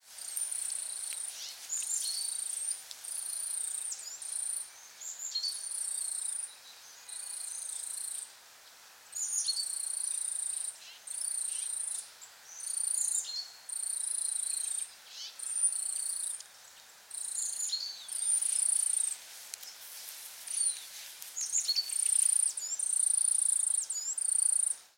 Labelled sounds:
Coal Tit (Periparus ater)
- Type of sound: call
- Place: Frankfurt am Main, Darmstadt, Hessen, Germany
- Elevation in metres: 140
- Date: 2021-01-15 15:30